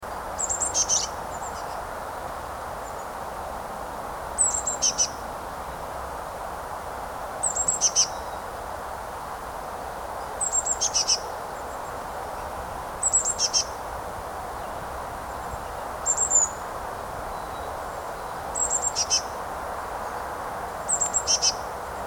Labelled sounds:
Eurasian Blue Tit (Cyanistes caeruleus)
- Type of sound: call
- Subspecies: obscurus
- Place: Wanstead Park, Greater London, United Kingdom